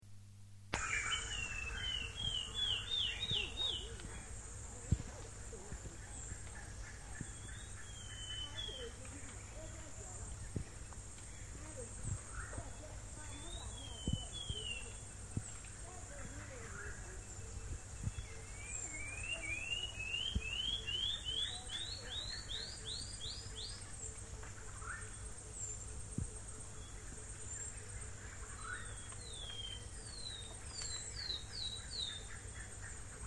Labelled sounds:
Western Bluebill (Spermophaga haematina)
- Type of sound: song
- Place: Gola Forest, Sierra Leone
- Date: 2006-12-13
- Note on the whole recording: Scrub along the road